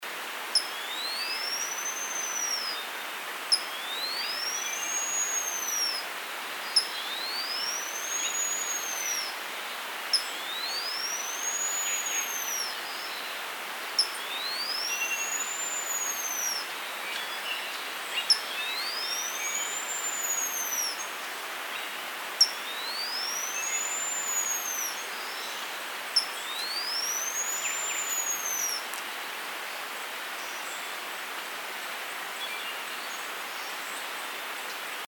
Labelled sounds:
Bumblebee Hummingbird (Selasphorus heloisa)
- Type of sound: song
- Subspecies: heloisa
- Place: 3.5 km southwest of La Esperanza, Oaxaca, Mexico
- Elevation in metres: 1820
- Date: 2009-03-21 10:11